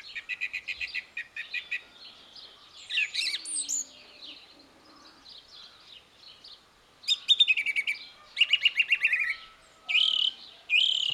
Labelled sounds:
Song Thrush (Turdus philomelos)
- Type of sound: song